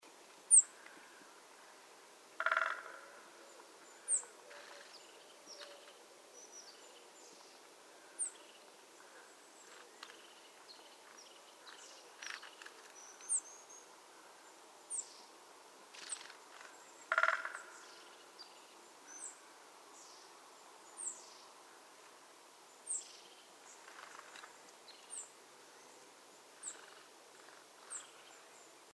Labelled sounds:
Rock Bunting (Emberiza cia)
- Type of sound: call
- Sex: male
- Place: El Bages (near Navàs), Barcelona, Catalunya, Spain
- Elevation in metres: 380
- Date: 2019-02-17 09:00
- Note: Perched on a bush. In background a Great spotted woodpecker drumming:0:02; 0:17